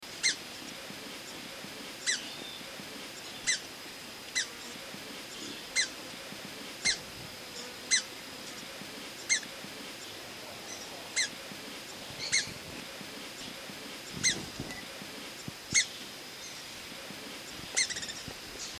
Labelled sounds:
Brazilian Ruby (Clytolaema rubricauda)
- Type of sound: song
- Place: Brazil Araponga, Minas Gerais, Brazil
- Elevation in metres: 950
- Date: 2013-06-01 16:00